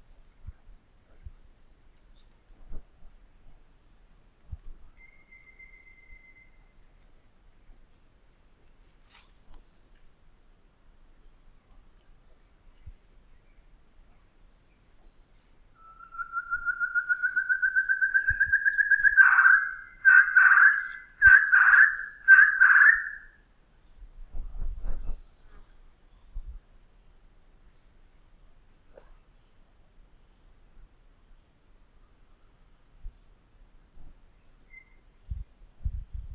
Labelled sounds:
Ferruginous Partridge (Caloperdix oculeus)
- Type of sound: song